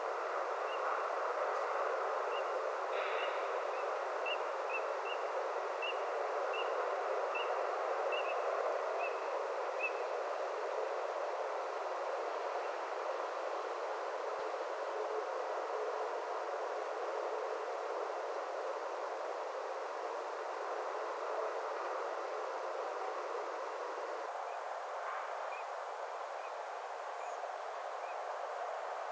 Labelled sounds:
Eurasian Teal (Anas crecca)
- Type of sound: nocturnal flight call
- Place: Savigny-sur-Orge, Essonne, Île-de-France, France
- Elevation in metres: 50
- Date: 2020-04-03 00:48
- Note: Montage d'un enregistrement à la parabole tout d'abord (en plus des cris on devine le bruit des ailes) puis à partir de 0:24 au piège à son car à la fin la parabole ne captait plus (oiseaux trop loin donc trop bas)